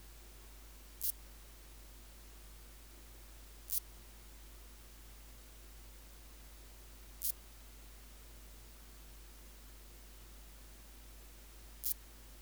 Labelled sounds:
Bei-Bienko's Bush-cricket (Yersinella beybienkoi)
- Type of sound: calling song